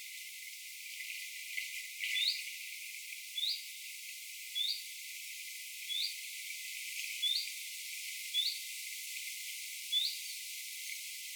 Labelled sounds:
Common Chiffchaff (Phylloscopus collybita)
- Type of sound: call